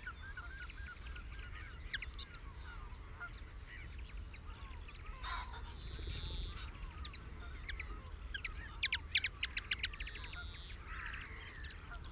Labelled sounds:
Common Linnet (Linaria cannabina)